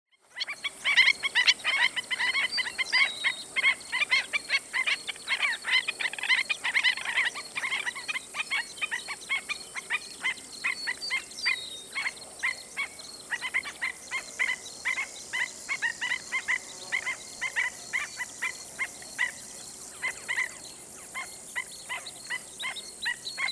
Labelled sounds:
Black-necked Stilt (Himantopus mexicanus)
- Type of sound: call, flight call
- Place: River Lakes Conservation Area near Viera, Brevard Co, Florida, United States
- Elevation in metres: 0
- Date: 2018-07-03 09:23